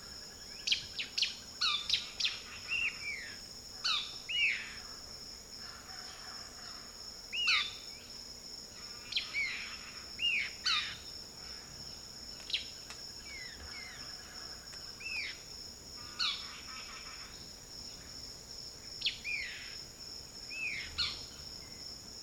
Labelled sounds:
Black-chinned Antbird (Hypocnemoides melanopogon)